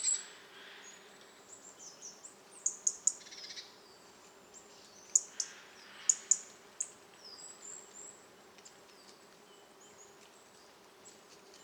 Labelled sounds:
European Robin (Erithacus rubecula)
- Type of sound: call